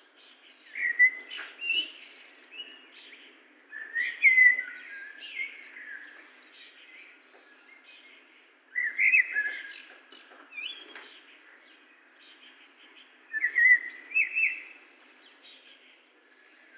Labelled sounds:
Common Blackbird (Turdus merula)
- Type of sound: song